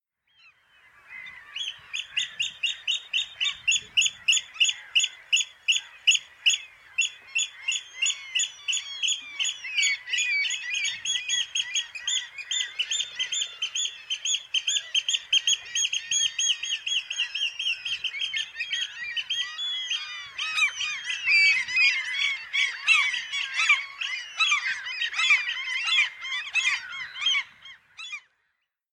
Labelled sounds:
Eurasian Oystercatcher (Haematopus ostralegus)
- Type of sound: flight call
- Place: Blågrundsudden, Umeå, Västerbottens län, Sweden
- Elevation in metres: 0
- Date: 2021-04-18 14:00